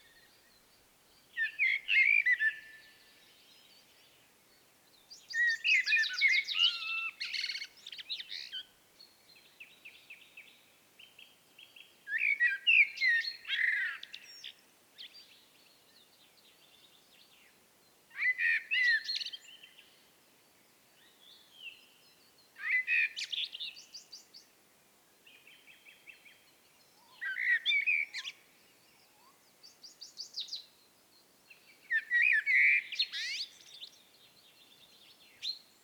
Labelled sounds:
Common Blackbird (Turdus merula)
- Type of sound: song